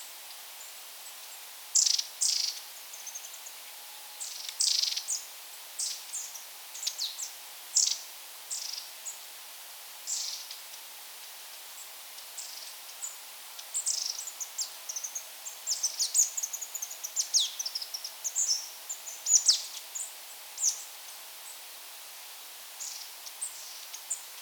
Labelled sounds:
Long-tailed Tit (Aegithalos caudatus)
- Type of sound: call